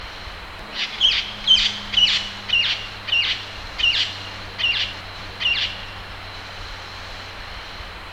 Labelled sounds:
Red-billed Parrot (Pionus sordidus)
- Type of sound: call
- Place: Rancho Grande area, Aragua 1200 -, Venezuela
- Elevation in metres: 1400
- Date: 1990-11-15